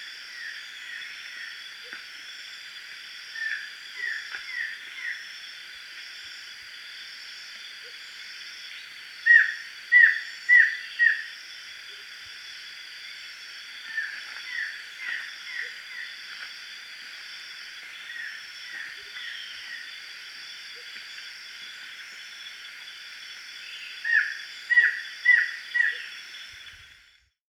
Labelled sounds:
Uniform Antshrike (Thamnophilus unicolor)
- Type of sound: song